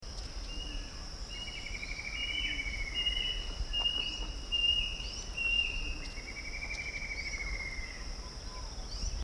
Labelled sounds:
Mountain Kingfisher (Syma megarhyncha)
- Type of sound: song
- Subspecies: sellamontis
- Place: Boana, Morobe Province, Papua New Guinea
- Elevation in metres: 890
- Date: 1996-08-17